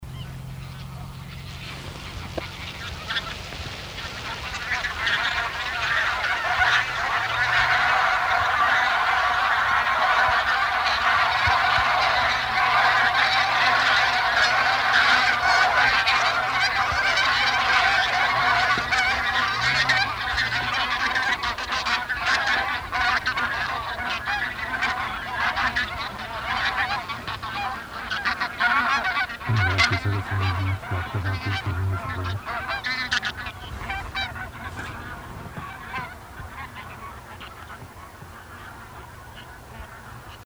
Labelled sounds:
Taiga Bean Goose (Anser fabalis)
- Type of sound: call
- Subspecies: fabalis
- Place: Skabersjö, Sweden
- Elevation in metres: 37
- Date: 2010-01-31 14:30